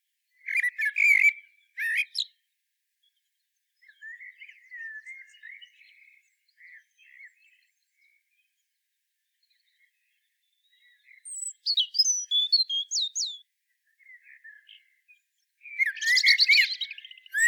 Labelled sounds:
Common Blackbird (Turdus merula)
- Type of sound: song